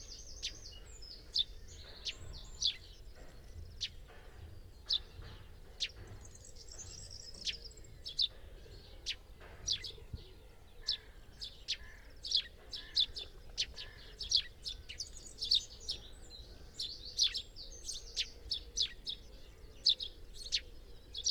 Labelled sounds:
Eurasian Tree Sparrow (Passer montanus)
- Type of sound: call